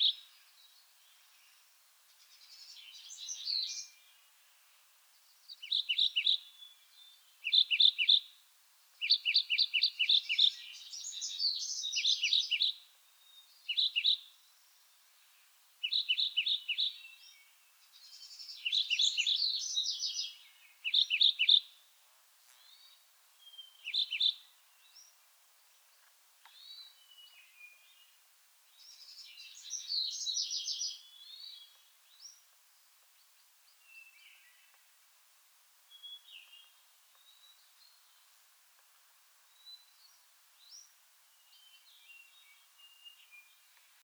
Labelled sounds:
Olive Warbler (Peucedramus taeniatus)
- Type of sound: dawn song